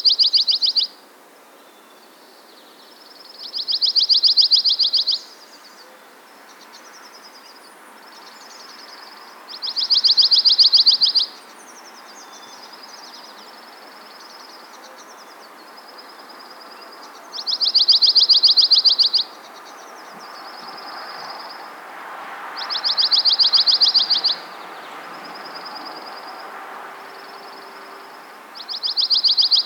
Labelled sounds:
Dark-eyed Junco (Junco hyemalis)
- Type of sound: song